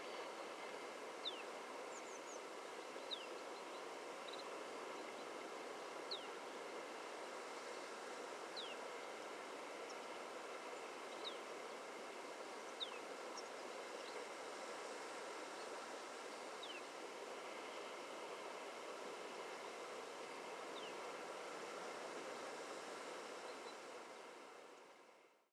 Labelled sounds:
Great Tit (Parus major)
- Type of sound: flight call